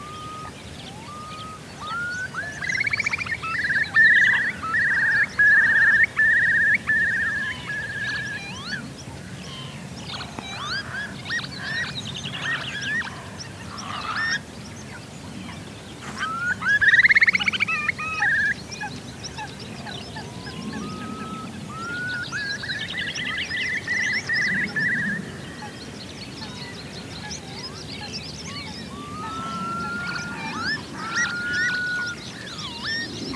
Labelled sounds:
Eurasian Curlew (Numenius arquata)
- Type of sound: song